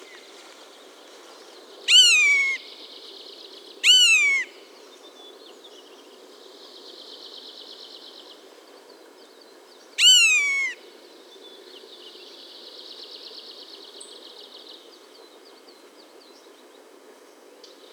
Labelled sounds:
Siberian Jay (Perisoreus infaustus)
- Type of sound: call
- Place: Slyudyansky District, Irkutskaya oblast, Russian Federation
- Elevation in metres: 500
- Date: 2019-06-27 05:00